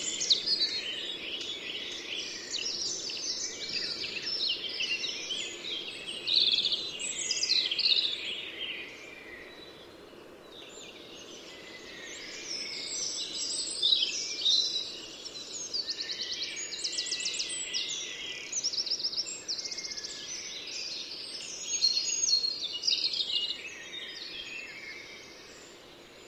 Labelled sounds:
European Robin (Erithacus rubecula)
- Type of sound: song